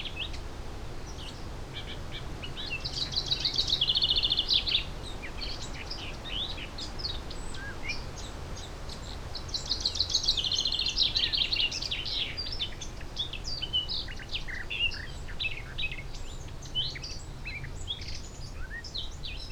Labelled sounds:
Common Chaffinch (Fringilla coelebs)
- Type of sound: song